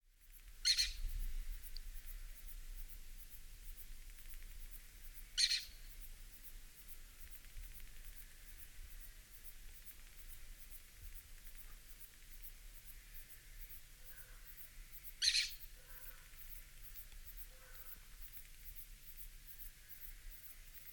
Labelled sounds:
Lesser Kestrel (Falco naumanni)
- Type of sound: call
- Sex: male
- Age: adult
- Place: La Moraña (near Villar de Matacabras), Ávila, Castilla y León, Spain
- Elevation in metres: 800
- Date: 2021-07-14 22:00
- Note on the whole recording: A bird perched on the roof of an abandoned church, where are a breeding colony. Background: sheeps, dogs barking and flapping bats